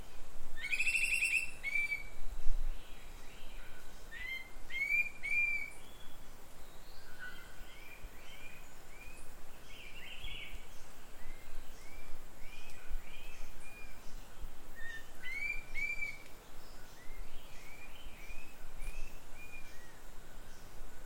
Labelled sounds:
Grey-hooded Attila (Attila rufus)
- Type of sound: song
- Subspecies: rufus
- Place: PETP Jacarandá, Teresópolis, State of Rio de Janeiro, Brazil
- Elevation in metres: 1100
- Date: 2017-01-22 10:00